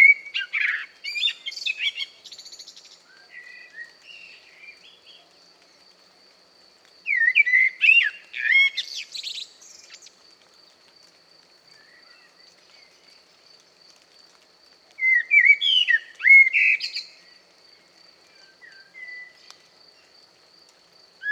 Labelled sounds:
Common Blackbird (Turdus merula)
- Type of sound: song